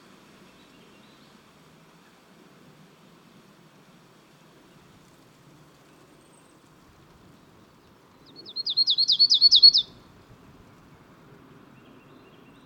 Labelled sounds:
Myrtle Warbler (Setophaga coronata)
- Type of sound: song